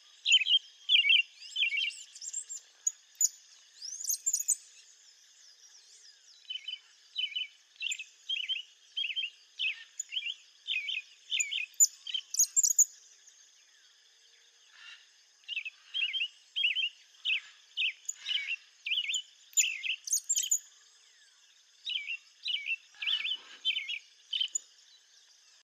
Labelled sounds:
Black-billed Thrush (Turdus ignobilis)
- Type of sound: song